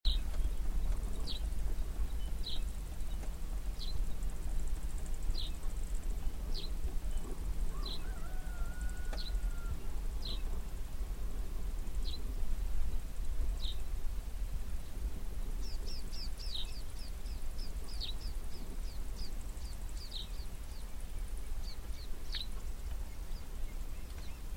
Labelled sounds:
Nicholson's Pipit (Anthus nicholsoni)
- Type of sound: call
- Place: Cradock, Stormberg District, Eastern Cape, South Africa
- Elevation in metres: 1200
- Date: 2016-02-07 09:30